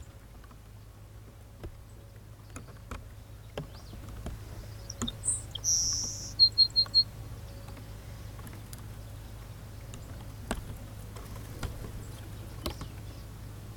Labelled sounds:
Grassland Sparrow (Ammodramus humeralis)
- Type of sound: song
- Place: Mina Clavero, Córdoba, Argentina
- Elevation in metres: 900
- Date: 2021-10-09 08:30